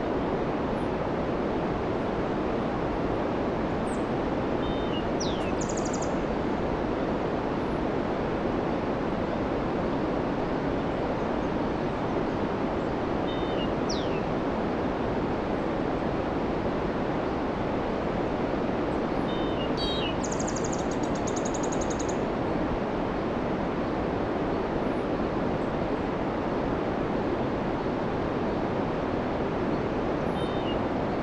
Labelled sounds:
Black-and-white Seedeater (Sporophila luctuosa)
- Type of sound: duet